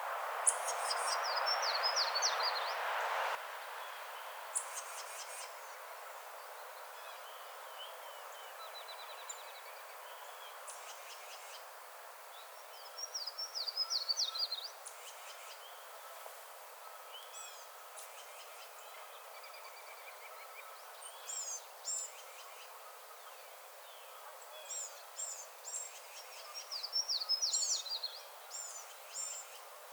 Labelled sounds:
Yellow-throated Warbler (Setophaga dominica)
- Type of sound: song
- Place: Songbird Trail, Norris Dam, Anderson, Tennessee, United States
- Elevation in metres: 260
- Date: 2017-03-31 03:30
- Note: Need ID help with song at ~ 1, 12, and 26 secs. Thanks